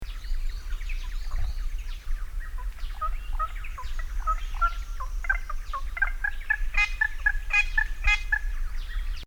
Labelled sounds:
Little Wattlebird (Anthochaera chrysoptera)
- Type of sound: song
- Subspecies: chrysoptera
- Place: Mogo Creek, Yengo National Park, New South Wales, Australia
- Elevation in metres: 240